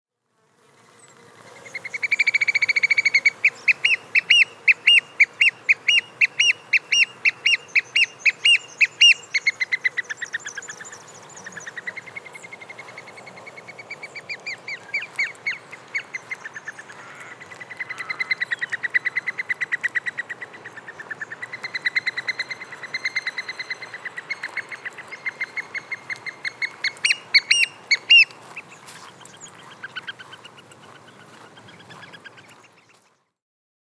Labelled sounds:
Pied Oystercatcher (Haematopus longirostris)
- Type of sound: call
- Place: Ansons Bay, Break O'Day Council, Tasmania, Australia
- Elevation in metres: 10
- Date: 2020-11-21 17:00